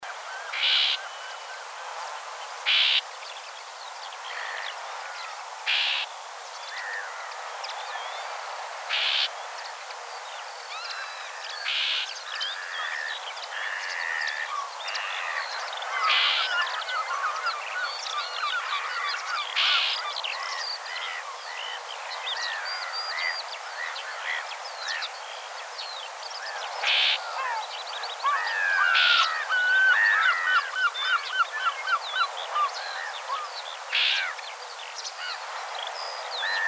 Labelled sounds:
Common Whitethroat (Curruca communis)
- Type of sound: call
- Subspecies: communis
- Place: Kelling (The Hard), Norfolk, England, United Kingdom
- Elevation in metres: 20
- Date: 2021-07-21 06:44